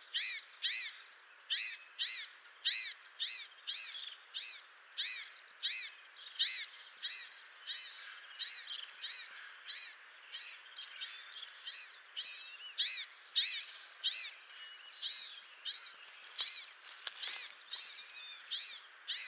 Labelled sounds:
Blue-grey Gnatcatcher (Polioptila caerulea)